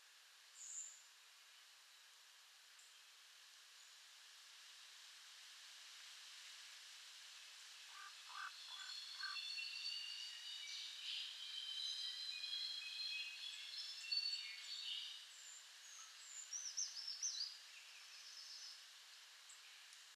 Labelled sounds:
Brown Creeper (Certhia americana)